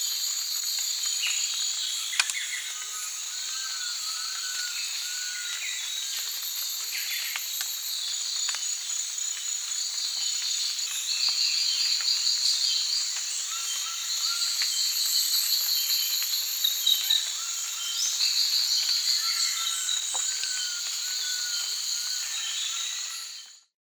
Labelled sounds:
Ocellated Woodcreeper (Xiphorhynchus ocellatus)
- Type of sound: call